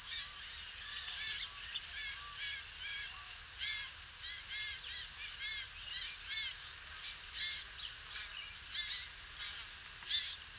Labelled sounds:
Slaty Vireo (Vireo brevipennis)
- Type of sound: begging call, hatchling or nestling
- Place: Monte Alban, Oaxaca, Mexico
- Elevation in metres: 1900
- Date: 2022-07-15 11:24